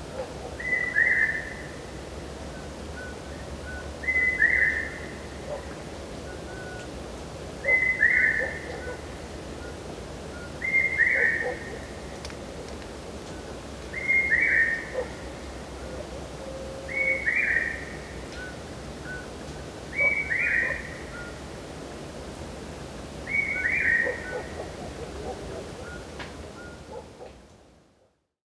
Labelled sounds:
Large Hawk-Cuckoo (Hierococcyx sparverioides)
- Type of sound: song